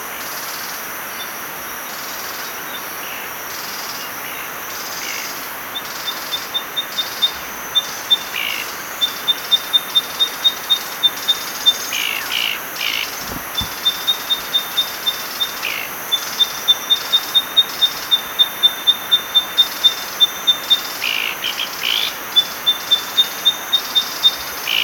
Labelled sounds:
Sharpe's Akalat (Sheppardia sharpei)
- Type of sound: alarm call